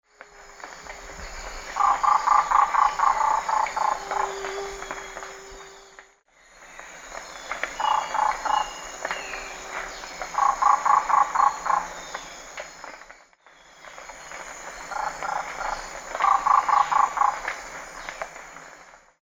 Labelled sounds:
Broad-billed Motmot (Electron platyrhynchum)
- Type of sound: call, calls of pair
- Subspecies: platyrhynchum
- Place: Esmeraldas: San Miguel, Río Cayapas, Ecuador
- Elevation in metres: 70